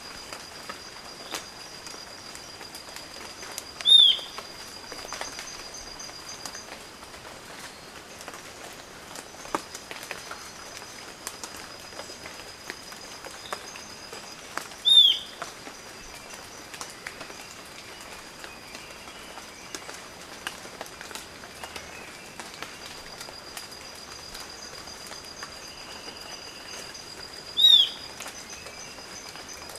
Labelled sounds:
Ochre-breasted Antpitta (Grallaricula flavirostris)
- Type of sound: song